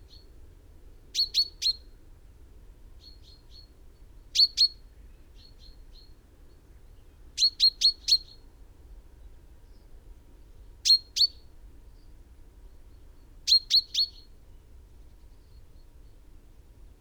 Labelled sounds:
Common Chaffinch (Fringilla coelebs)
- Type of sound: call